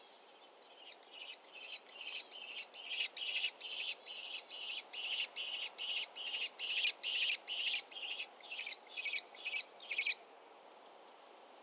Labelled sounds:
Common Kestrel (Falco tinnunculus)
- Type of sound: begging call
- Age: juvenile
- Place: Kassjö, Umeå Municipality, Västerbottens län, Sweden
- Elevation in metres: 110
- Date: 2018-08-12 07:00